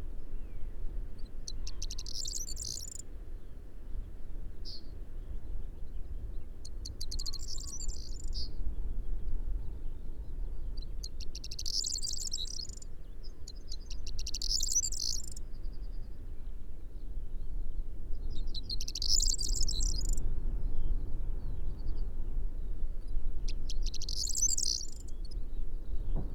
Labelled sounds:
Corn Bunting (Emberiza calandra)
- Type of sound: song